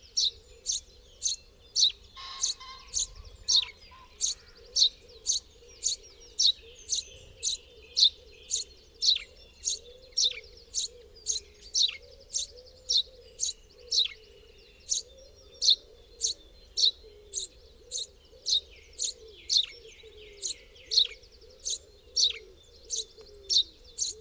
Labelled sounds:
Eurasian Tree Sparrow (Passer montanus)
- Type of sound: call